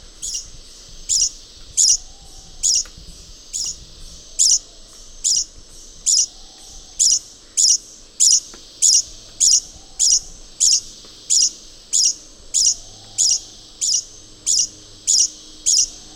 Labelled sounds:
Long-billed Hermit (Phaethornis longirostris)
- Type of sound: song